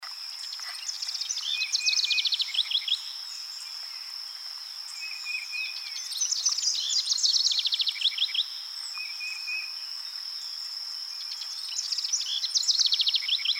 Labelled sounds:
House Wren (Troglodytes aedon)
- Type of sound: song
- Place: Cardinal P Apartments, Calloway County, Kentucky, United States
- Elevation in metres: 170
- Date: 2018-06-09 06:00